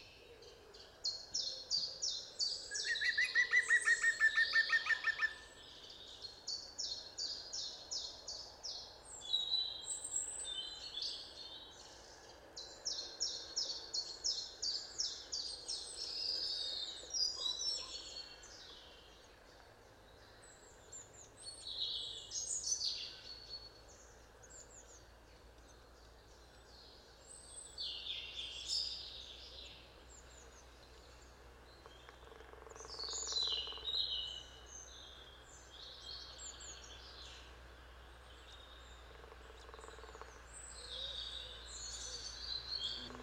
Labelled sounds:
European Green Woodpecker (Picus viridis)